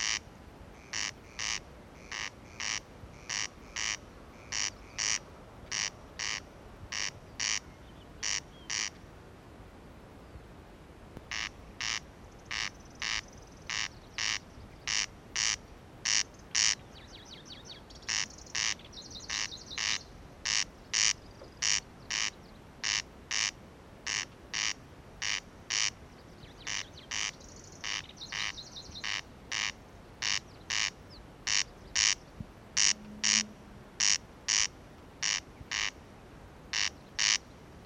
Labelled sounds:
Corn Crake (Crex crex)
- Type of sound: song